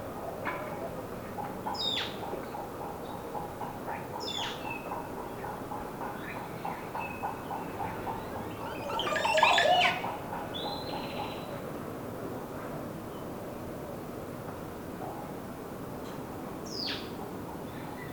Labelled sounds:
Montezuma Oropendola (Psarocolius montezuma)
- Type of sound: song